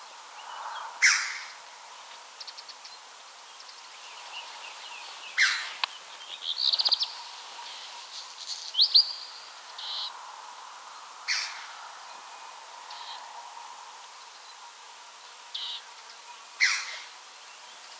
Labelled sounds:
Red-billed Chough (Pyrrhocorax pyrrhocorax)
- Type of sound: call, flight call
- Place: Sierra de Cádiz (near Grazalema), Cádiz, Andalucía, Spain
- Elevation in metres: 750
- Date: 2018-05-26 13:00